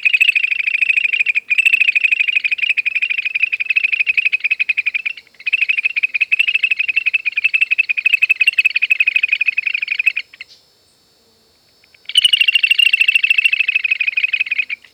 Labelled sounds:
Russet-crowned Crake (Rufirallus viridis)
- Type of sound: song